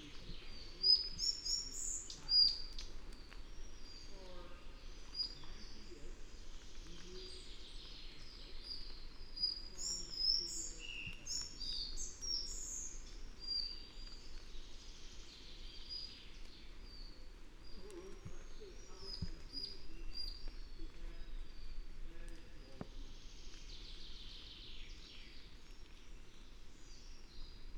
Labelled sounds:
Collared Flycatcher (Ficedula albicollis)
- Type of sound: call